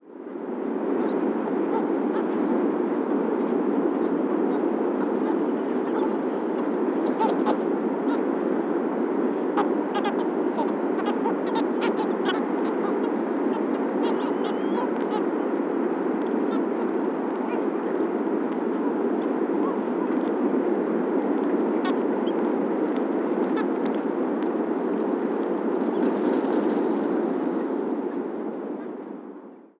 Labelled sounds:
Heermann's Gull (Larus heermanni)
- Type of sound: call
- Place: Morro Bay, Morro Strand State Beach, San Luis Obispo County, California, United States
- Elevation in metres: 0
- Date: 2018-09-08 9:07
- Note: (Recorded with Marantz PMD 661, Sennheiser ME62, 24 inch Roché parabola)